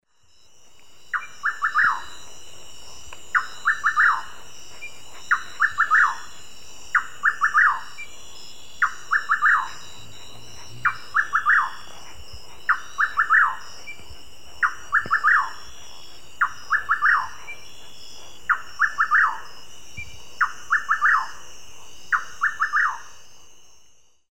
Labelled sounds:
Rufous Nightjar (Antrostomus rufus)
- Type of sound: song
- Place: San Martín: Upaquihua, ca. 27 km S of Tarapoto, Peru
- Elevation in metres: 320